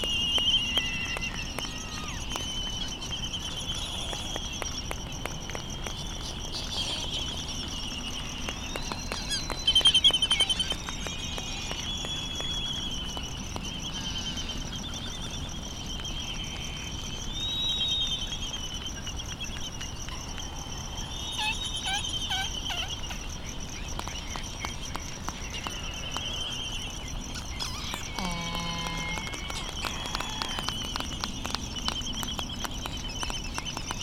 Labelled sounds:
Laysan Albatross (Phoebastria immutabilis)